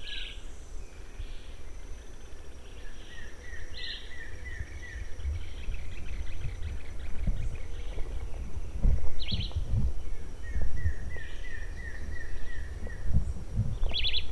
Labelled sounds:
White-bearded Antshrike (Biatas nigropectus)
- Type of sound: song